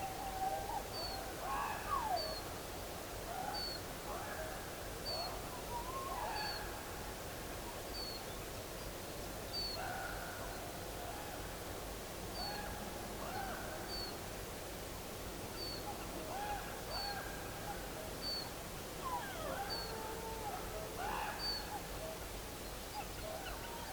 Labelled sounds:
Common Chiffchaff (Phylloscopus collybita)